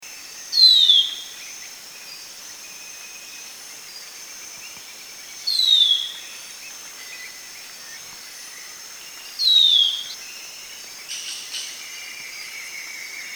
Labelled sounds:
Tawny-faced Gnatwren (Microbates cinereiventris)
- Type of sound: call
- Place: Cerro Pirre (middle), Panama
- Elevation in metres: 600
- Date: 2016-12-13